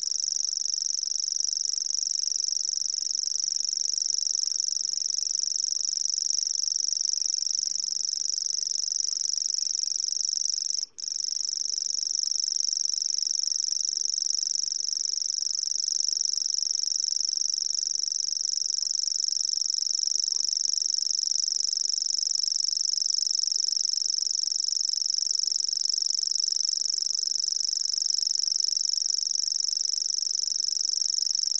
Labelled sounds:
Common Grasshopper Warbler (Locustella naevia)
- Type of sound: song